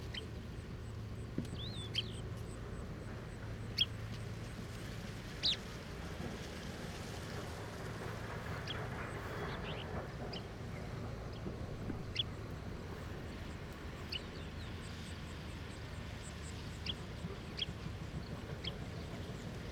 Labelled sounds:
Long-billed Pipit (Anthus similis)
- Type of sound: flight call
- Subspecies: decaptus
- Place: Wamm Farms, Dibba Al Fujairah, Fujairah, United Arab Emirates
- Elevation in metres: 20
- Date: 2022-10-27 12:00